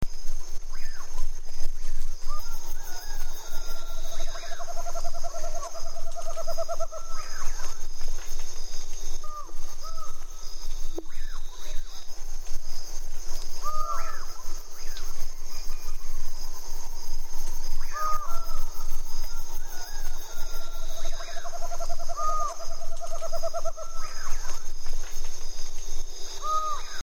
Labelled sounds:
Tropical Screech Owl (Megascops choliba)
- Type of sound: song
- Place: Alto Alegre do Pindaré, Maranhao, Brazil
- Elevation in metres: 20
- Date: 2011-07-08 05:00